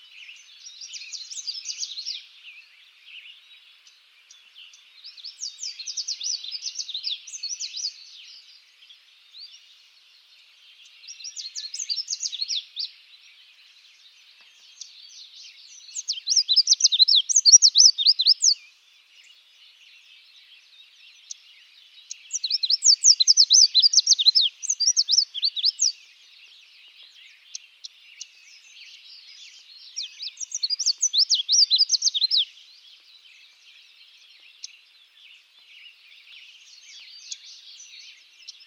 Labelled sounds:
Red-faced Warbler (Cardellina rubrifrons)